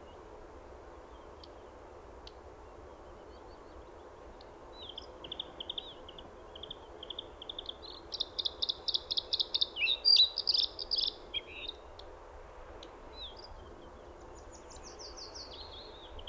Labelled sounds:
Bluethroat (Luscinia svecica)
- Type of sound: song